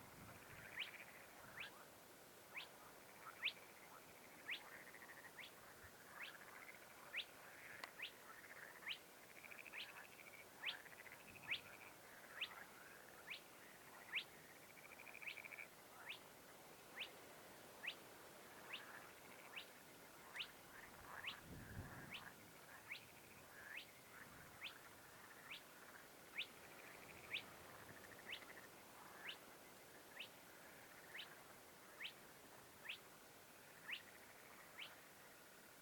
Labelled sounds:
Spotted Crake (Porzana porzana)
- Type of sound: song